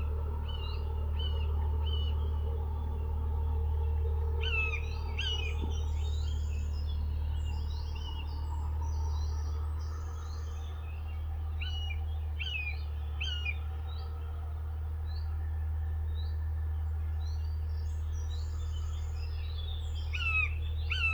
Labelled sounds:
Common Buzzard (Buteo buteo)
- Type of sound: begging call